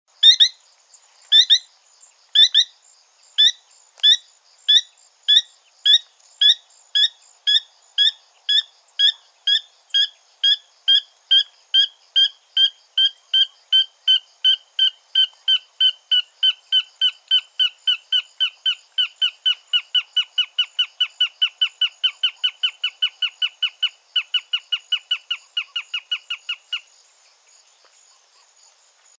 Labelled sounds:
Madagascar Flufftail (Sarothrura insularis)
- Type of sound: song
- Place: Anjozorobe, Mananara Lodge, Madagascar
- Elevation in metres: 1300
- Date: 2012-11-16